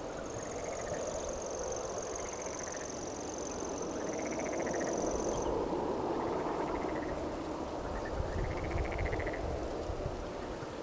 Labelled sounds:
Common Grasshopper Warbler (Locustella naevia)
- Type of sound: song